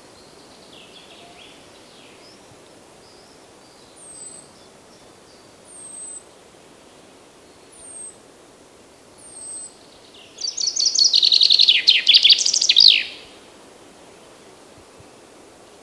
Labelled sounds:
Common Chaffinch (Fringilla coelebs)
- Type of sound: song